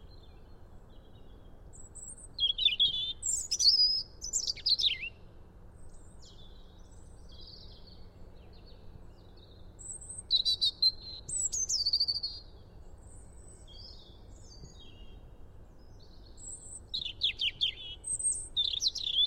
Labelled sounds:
European Robin (Erithacus rubecula)
- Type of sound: song